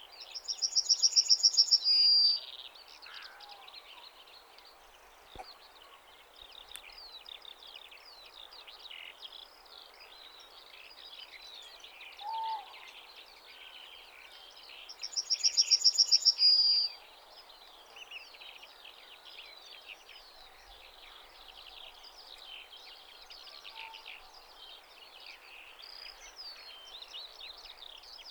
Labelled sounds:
Yellowhammer (Emberiza citrinella)
- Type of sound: song